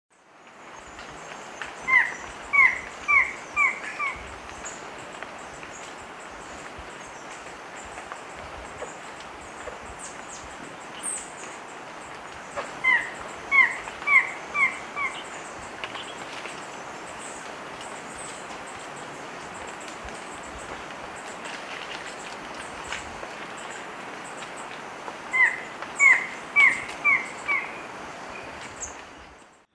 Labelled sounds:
Uniform Antshrike (Thamnophilus unicolor)
- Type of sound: song
- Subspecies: unicolor
- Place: Pichincha: Tandayapa ridge 3 km SSW Tandayapa, Ecuador
- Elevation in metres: 1900
- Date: 1998-05-24